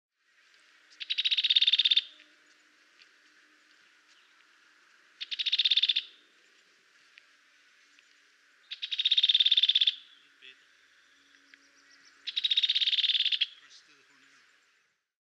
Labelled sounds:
Crested Hornero (Furnarius cristatus)
- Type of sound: call
- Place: North-east of Taco Pozo, Chaco, Argentina
- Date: 2013-10-22 16:00